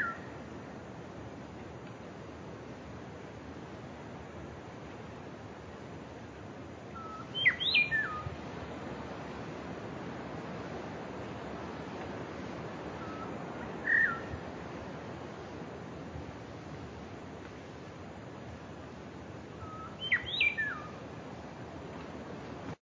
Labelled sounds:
Golden-winged Cacique (Cacicus chrysopterus)
- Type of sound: song